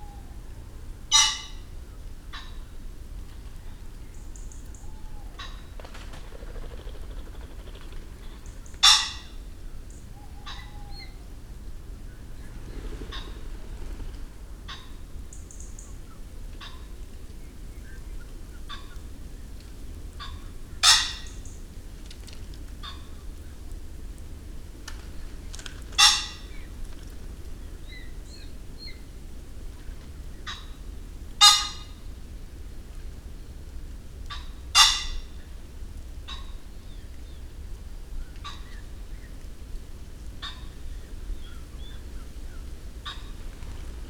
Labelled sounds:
Common Pheasant (Phasianus colchicus)
- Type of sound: call